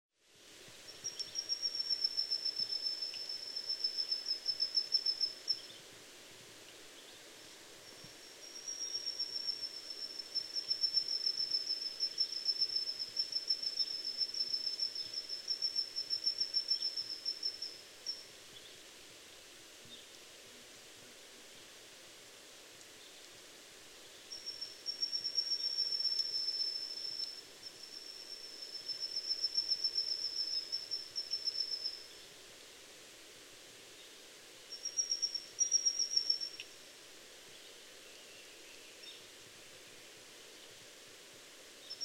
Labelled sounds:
Pennant-winged Nightjar (Caprimulgus vexillarius)
- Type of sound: song
- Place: Kabompo gorge, North-Western province, Zambia
- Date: 2019-09-17 05:20